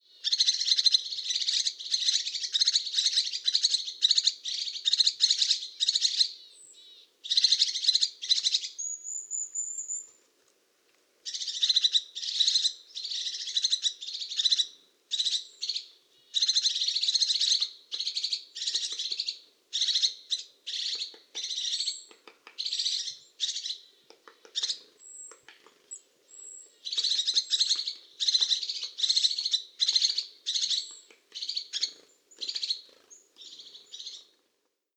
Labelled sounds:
European Crested Tit (Lophophanes cristatus)
- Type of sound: alarm call, call
- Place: Stensjön, Bjuråker, Hälsingland, Sweden
- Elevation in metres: 340
- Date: 2020-10-10 08:51
- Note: Recorded: General observations: Old-growth northern coniferous forest. Tree to four creted tits seem upset after recordist mimicks the autumn call of the Eurasian Pygmy Owl Glaucidium passerinum Other distinguishable species: Recording equipment: Dodotronic Hi-sound Stereo AOL Parabolic Microphone, Olympus LS-P4 Recorder